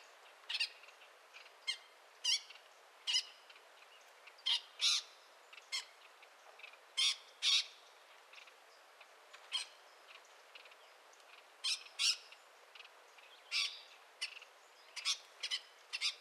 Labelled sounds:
Hooded Oriole (Icterus cucullatus)
- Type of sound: call